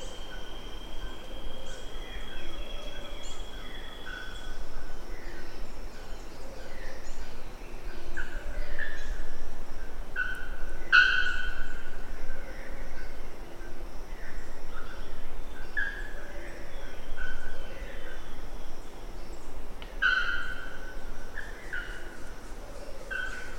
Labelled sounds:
Bare-throated Bellbird (Procnias nudicollis)
- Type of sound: song